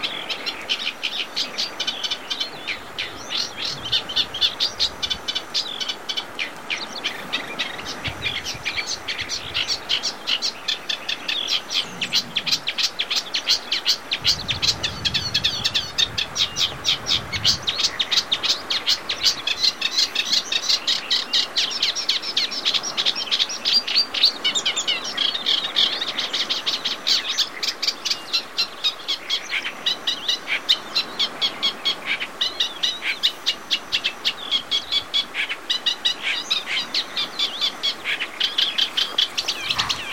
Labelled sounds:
Eurasian Reed Warbler (Acrocephalus scirpaceus)
- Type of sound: song